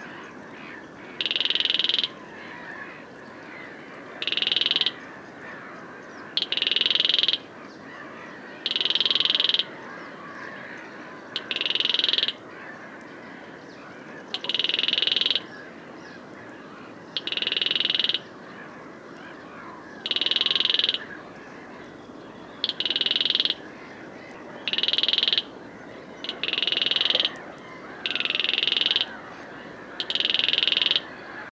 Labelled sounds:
Baillon's Crake (Zapornia pusilla)
- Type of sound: song